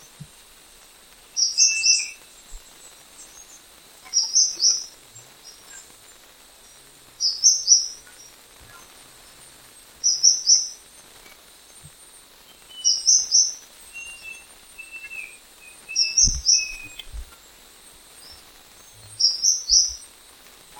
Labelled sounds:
Bicolored Flowerpecker (Dicaeum bicolor)
- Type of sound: call
- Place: PICOP, Bislig, Mindanao, Philippines
- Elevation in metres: 160
- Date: 2015-01-23 09:00